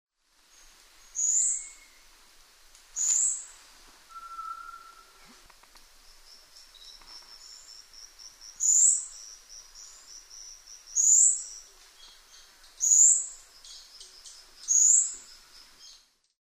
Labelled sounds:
Eye-ringed Flatbill (Rhynchocyclus brevirostris)
- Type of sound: song
- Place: PN Yaxhá, Petén, Guatemala
- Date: 2024-02-20 16:00